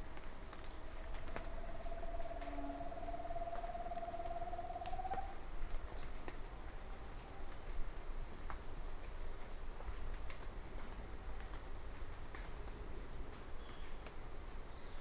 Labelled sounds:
Giant Antpitta (Grallaria gigantea)
- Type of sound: song